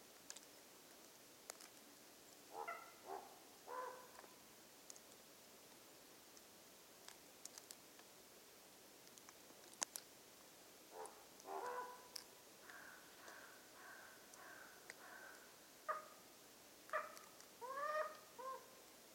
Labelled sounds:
Northern Goshawk (Accipiter gentilis)
- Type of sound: call